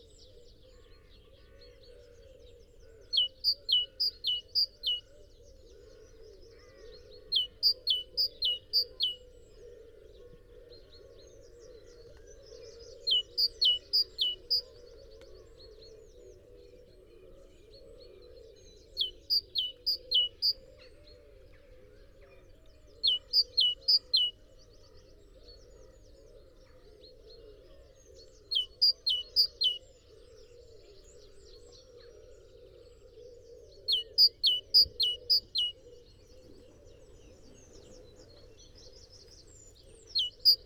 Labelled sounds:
Great Tit (Parus major)
- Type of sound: song